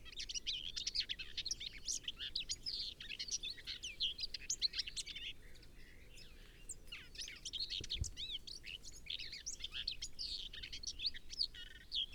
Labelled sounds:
Common Whitethroat (Curruca communis)
- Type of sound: song